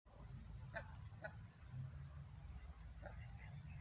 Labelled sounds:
Barnacle Goose (Branta leucopsis)
- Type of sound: alarm call
- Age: adult
- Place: horticulture Garden (near Chartres), Eure-et-Loir, Centre-Val de Loire, France
- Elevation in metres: 120
- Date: 2021-09-13 17:34
- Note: Individu domestique mis dans le parc d'horticulture avec deux autres individus. Bien qu'ils sont domestique leur plumage est identique à ceux des individus sauvage